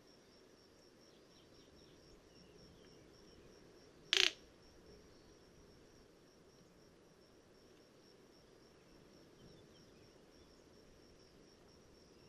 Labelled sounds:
Greater Roadrunner (Geococcyx californianus)
- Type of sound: bill rattle